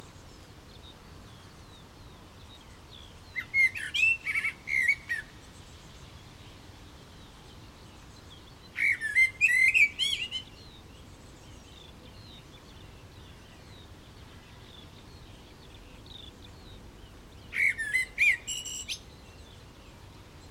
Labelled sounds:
Common Blackbird (Turdus merula)
- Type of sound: song
- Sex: male
- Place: Arrondissement de Mons (near Honnelles), Hainaut, Wallonia, Belgium
- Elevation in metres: 50
- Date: 2023-07-02 07:00
- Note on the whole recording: Sounds trap - +6dB, HP filter 500Hz-6dB. A bit windy